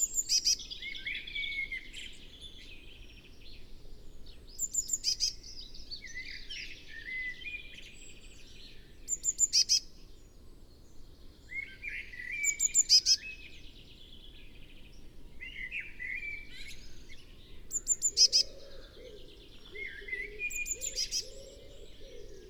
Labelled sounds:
Eurasian Blue Tit (Cyanistes caeruleus)
- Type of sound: call